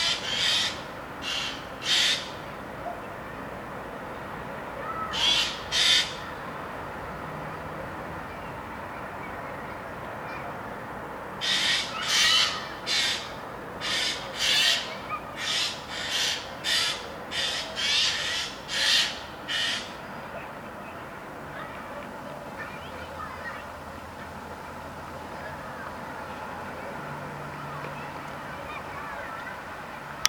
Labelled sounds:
Eurasian Jay (Garrulus glandarius)
- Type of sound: call